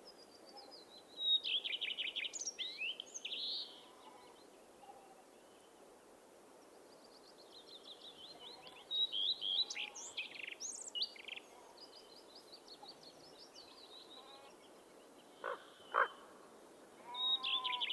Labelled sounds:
Common Redstart (Phoenicurus phoenicurus)
- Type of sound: song